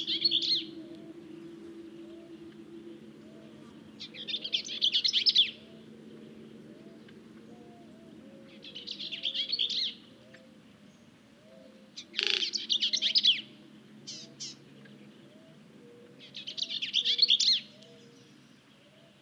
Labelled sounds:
Greater Roadrunner (Geococcyx californianus)
- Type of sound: bill rattle